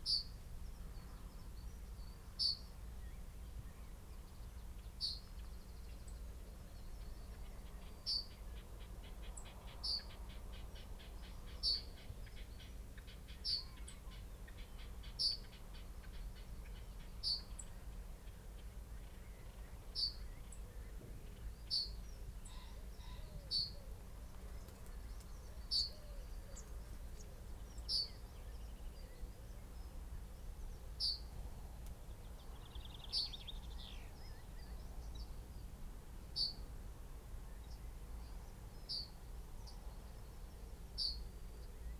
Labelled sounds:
Yellowhammer (Emberiza citrinella)
- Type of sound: call